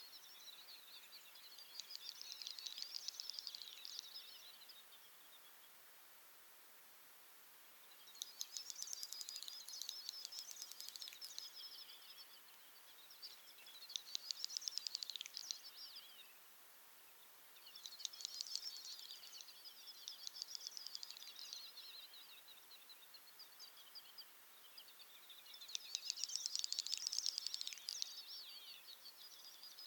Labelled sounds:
Great Snipe (Gallinago media)
- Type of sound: song